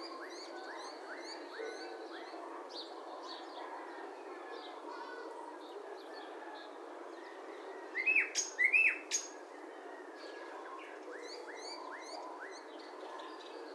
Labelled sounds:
Blue Mockingbird (Melanotis caerulescens)
- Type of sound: song